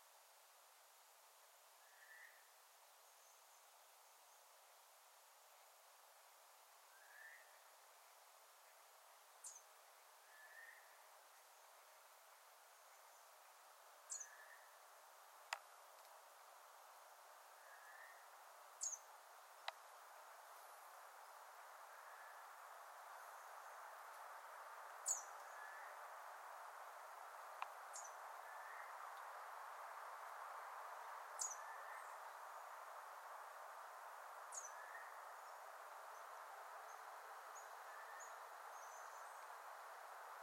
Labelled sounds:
Pink-headed Warbler (Cardellina versicolor)